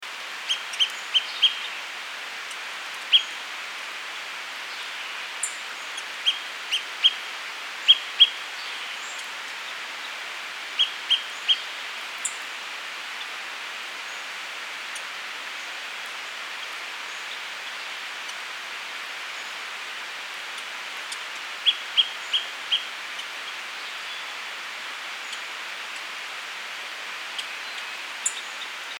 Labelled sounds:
Dark Pewee (Contopus lugubris)
- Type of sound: call
- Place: Tapanti National Park, Provincia de Cartago, Costa Rica
- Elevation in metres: 1500
- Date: 2016-12-07 07:02
- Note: Same bird as XC411371